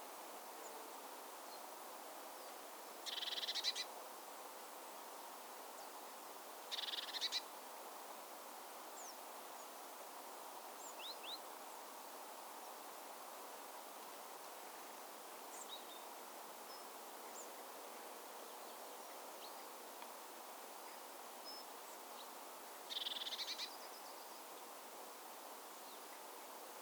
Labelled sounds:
Great Tit (Parus major)